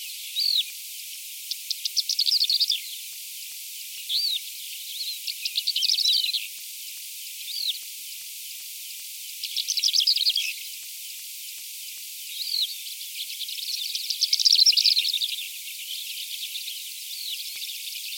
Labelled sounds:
Greater Short-toed Lark (Calandrella brachydactyla)
- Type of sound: flight call, song
- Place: Campo de Belchite (near Vinaceite), Teruel, Aragón, Spain
- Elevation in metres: 240
- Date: 2015-04-24 08:00